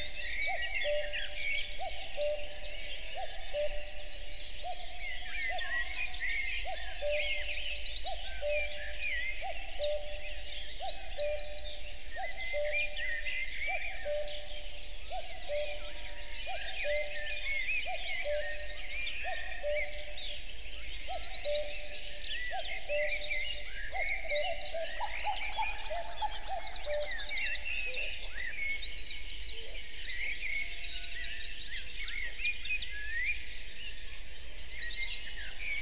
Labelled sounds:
Common Cuckoo (Cuculus canorus)
- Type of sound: song